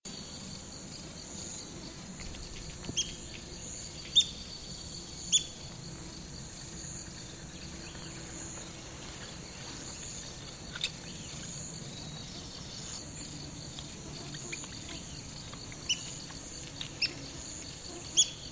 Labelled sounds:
Red-cockaded Woodpecker (Leuconotopicus borealis)
- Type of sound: alarm call
- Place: Jesup, Long County, Georgia, United States
- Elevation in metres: 20
- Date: 2014-06-18 09:00
- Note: Accompanied biologist at Ft Stewart, Georgia to band Red-cockaded chicks in an area of Long-leaf Pine (Pinus palustris) and wire grass (a common name for several low-growing understory associated with Long-leaf Pine forests) habitat managed specifically for this species. During the process of removing and replacing the chicks the parent bird flew at a safe distance emitting this sharp call